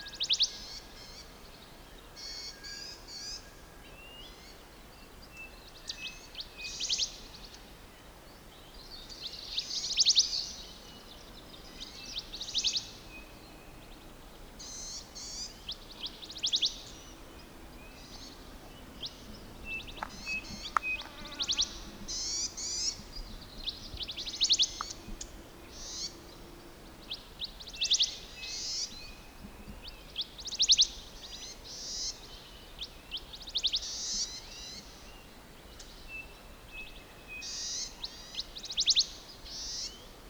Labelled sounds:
Wailing Cisticola (Cisticola lais)
- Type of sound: call